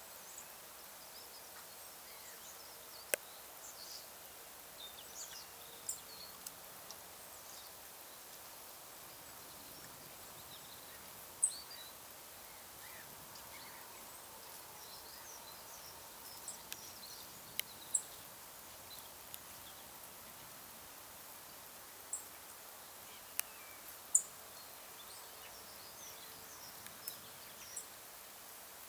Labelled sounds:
Song Thrush (Turdus philomelos)